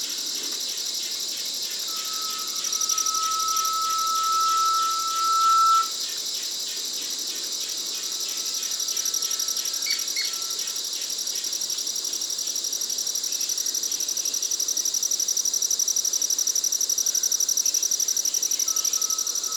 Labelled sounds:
Black-crowned Pitta (Erythropitta ussheri)
- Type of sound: song